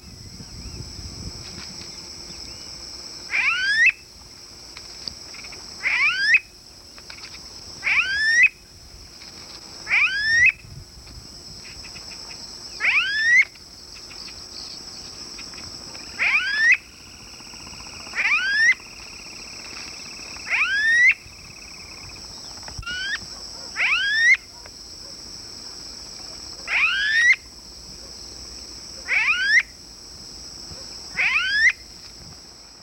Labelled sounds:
Smooth-billed Ani (Crotophaga ani)
- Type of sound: call